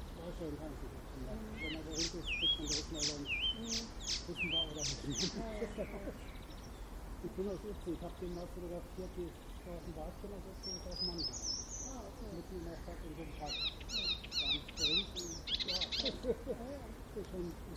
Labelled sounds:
Icterine Warbler (Hippolais icterina)
- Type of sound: song